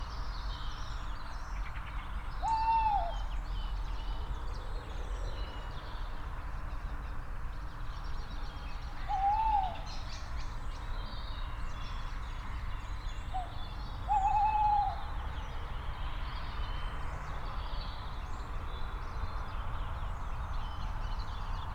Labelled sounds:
Tawny Owl (Strix aluco)
- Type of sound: call, song
- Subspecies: sylvatica
- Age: adult
- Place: Ryedale District, (near Helperthorpe), North Yorkshire, England, United Kingdom
- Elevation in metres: 80
- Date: 2020-02-14 06:42
- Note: Tawny owl call ... song ... SASS to Zoom H5 ... not filtered ... background noise ... taken from extended recording